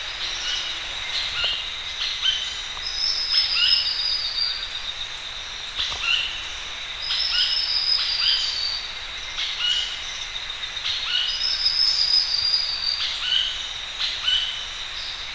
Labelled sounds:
White-eyed Foliage-gleaner (Automolus leucophthalmus)
- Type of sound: call
- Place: Boa Nova humid area, Bahia, Brazil
- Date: 2004-02-05 09:00
- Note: ID certainty 90%. (Archiv. tape 308 side A track 8 seq. A)